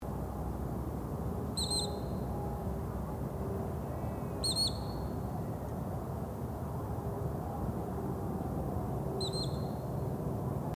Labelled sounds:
Eurasian Coot (Fulica atra)
- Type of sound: call, flight call, nocturnal flight call
- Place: Driel, Ausemsstraat (near Driel), Overbetuwe, Gelderland, Netherlands
- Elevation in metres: 10
- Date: 2021-09-28 02:30